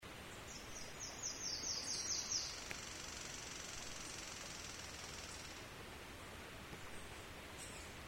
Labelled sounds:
Yellow-headed Manakin (Chloropipo flavicapilla)
- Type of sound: song
- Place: Reserva La Romera, Sabaneta, Antioquia, Colombia
- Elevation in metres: 2000
- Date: 2012-08-29 09:00